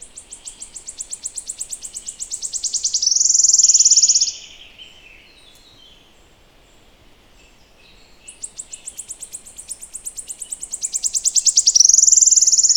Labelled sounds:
Wood Warbler (Phylloscopus sibilatrix)
- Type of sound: song